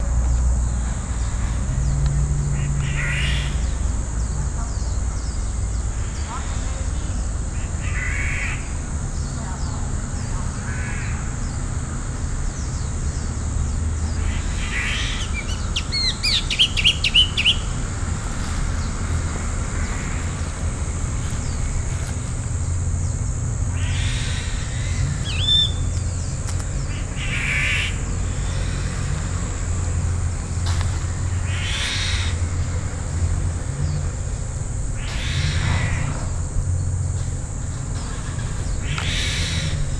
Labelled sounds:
Maroon Oriole (Oriolus traillii)
- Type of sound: call
- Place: Luodonglinquguanlichunan'aogongzuo Station, Yilan County, Taiwan
- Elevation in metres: 30
- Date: 2023-01-13 08:02